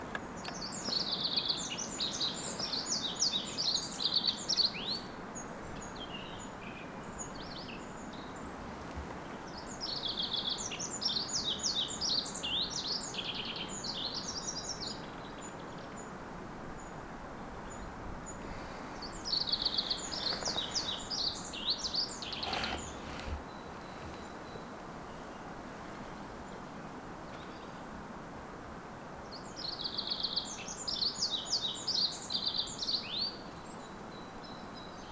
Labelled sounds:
Olive-backed Pipit (Anthus hodgsoni)
- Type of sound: song
- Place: Rechka Mishiha village at Baikal Ringing Station, Tankhoy, Irkutsk, Russian Federation
- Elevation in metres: 461
- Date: 2018-05-27 13:17